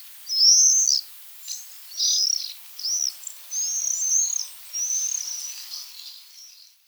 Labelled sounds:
Common Swift (Apus apus)
- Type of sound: flight call
- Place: Feldmark Hagenheim N, Landsberg am Lech (near Hofstetten), Oberbayern, Bayern, Germany
- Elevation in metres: 700
- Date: 2023-08-10 09:28
- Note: migrating, fly very high, weather increasingly warm and sunny after stormy, cold and rainy days. HPF